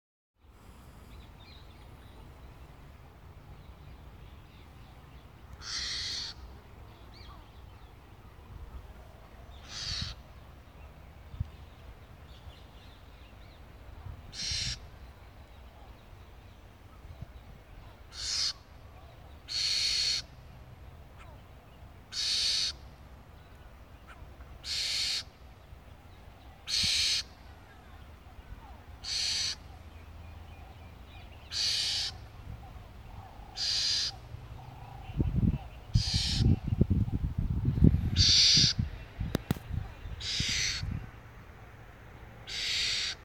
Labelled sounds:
African Grass Owl (Tyto capensis)
- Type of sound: begging call, call
- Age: juvenile
- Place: Greater Johannesburg Metropolitan Area (near Randburg), City of Johannesburg Metropolitan Municipality, Gauteng, South Africa
- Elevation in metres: 1500
- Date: 2016-04-09 08:45
- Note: Call not modified. Bird call from the ground in long grass on the edge of a small marsh